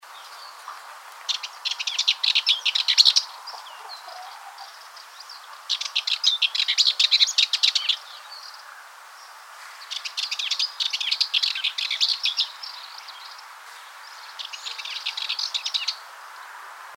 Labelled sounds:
Cyprus Warbler (Curruca melanothorax)
- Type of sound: song
- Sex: male
- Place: Pissouri, Limassol, Cyprus
- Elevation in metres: 30
- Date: 2022-04-20 08:00